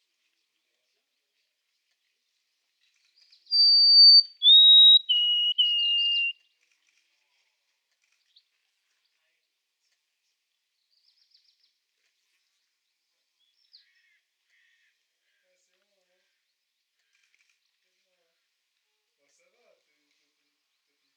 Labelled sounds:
White-throated Sparrow (Zonotrichia albicollis)
- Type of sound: song